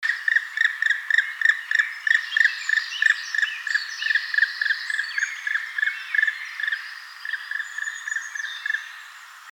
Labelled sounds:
Black Woodpecker (Dryocopus martius)
- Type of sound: call
- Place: Dwingelderveld, Drenthe, Netherlands
- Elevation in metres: 5
- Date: 2009-04-03